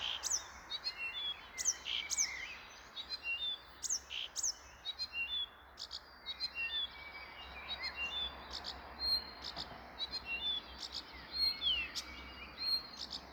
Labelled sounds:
Blyth's Reed Warbler (Acrocephalus dumetorum)
- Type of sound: song